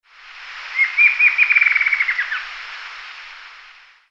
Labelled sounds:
Rufous-margined Antwren (Herpsilochmus rufimarginatus)
- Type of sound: song
- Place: Yacutinga Lodge, Andresito, Misiones, Argentina
- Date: 2003-03-20